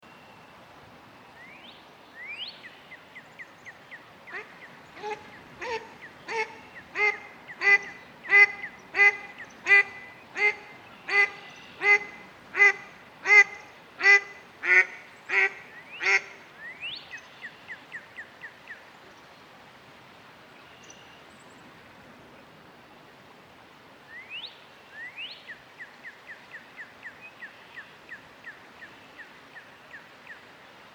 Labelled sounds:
Mallard (Anas platyrhynchos)
- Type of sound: call
- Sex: male
- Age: adult
- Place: Beaver Brook Great Meadow, Hollis, Hillsborough County, New Hampshire, United States
- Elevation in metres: 60
- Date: 2020-05-26 12:30